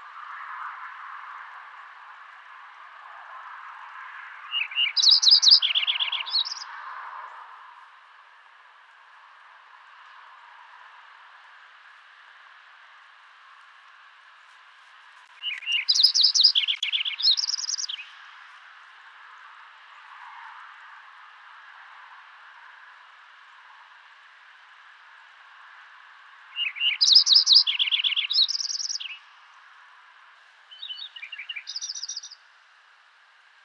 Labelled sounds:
Lincoln's Sparrow (Melospiza lincolnii)
- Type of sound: song